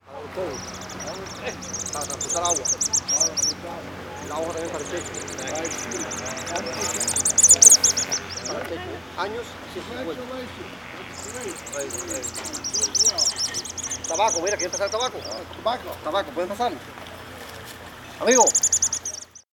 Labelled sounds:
Antillean Palm Swift (Tachornis phoenicobia)
- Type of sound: flight call
- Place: Parador Las Barrigonas, Pinar del Río, Cuba
- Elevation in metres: 40
- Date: 2013-02-08 12:30